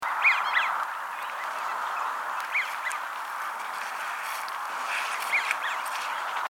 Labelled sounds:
American Wigeon (Mareca americana)
- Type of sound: call
- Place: Westchester Lagoon, Anchorage, Anchorage, Alaska, United States
- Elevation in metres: 0
- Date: 2015-05-28 07:03